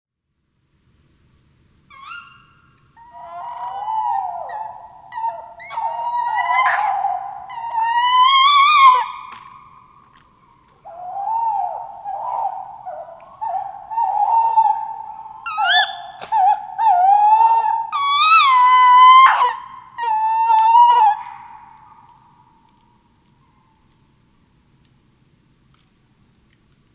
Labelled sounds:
Tawny Owl (Strix aluco)
- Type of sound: call
- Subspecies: aluco
- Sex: female, male
- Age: adult
- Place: Gmina Leoncin (near Leoncin), nowodworski, mazowieckie, Poland
- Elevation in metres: 70
- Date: 2021-03-10 00:00
- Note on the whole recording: Fighting birds from at last two pairs Wings in 1:22.000